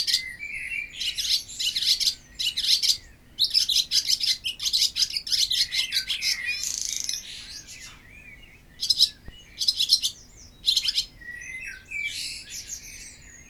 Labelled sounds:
Barn Swallow (Hirundo rustica)
- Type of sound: song